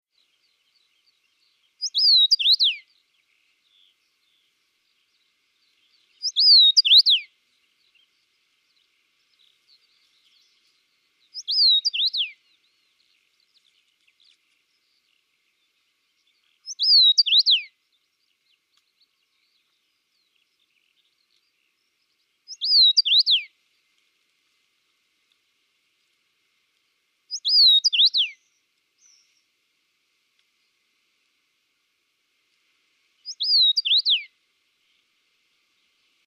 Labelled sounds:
Common Rosefinch (Carpodacus erythrinus)
- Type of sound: song
- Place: Ottenby, Öland, Sweden
- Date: 2008-05-25